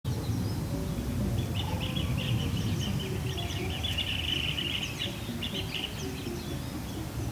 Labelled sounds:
Chestnut-headed Bee-eater (Merops leschenaulti)
- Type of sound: call
- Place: Tambon Sai Ma, Amphoe Mueang Nonthaburi, Chang Wat Nonthaburi, Thailand
- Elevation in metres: 10
- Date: 2018-01-15 14:30
- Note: 4 individuals were perching and catching bees